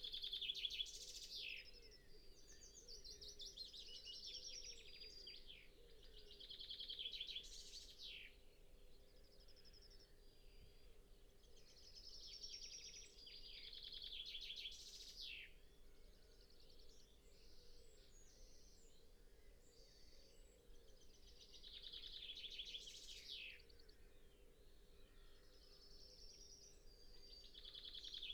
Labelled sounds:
Willow Warbler (Phylloscopus trochilus)